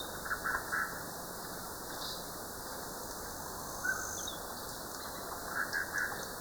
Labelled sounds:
Little Greenbul (Eurillas virens)
- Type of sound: song
- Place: Suni camp, Chita Forest, southern Udzungwa Scarp, Tanzania
- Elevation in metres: 1502
- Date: 2019-07-08 16:41